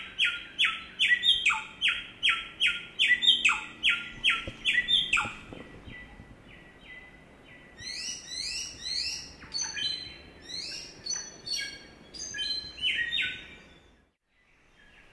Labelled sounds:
Bare-throated Whistler (Pachycephala nudigula)
- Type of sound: song